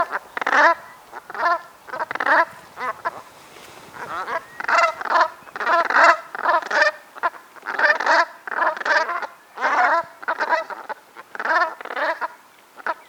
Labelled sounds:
Brant Goose (Branta bernicla)
- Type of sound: alarm call, call, various calls from a flock
- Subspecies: bernicla
- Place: Île de Ré, France
- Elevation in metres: 0
- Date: 2017-12-03 14:00